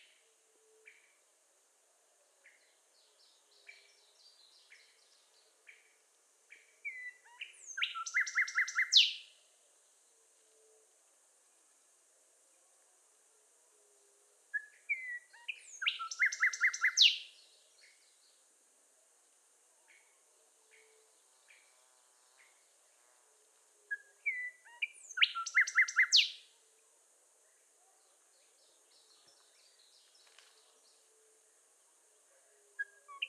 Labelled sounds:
Sinaloa Wren (Thryophilus sinaloa)
- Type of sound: song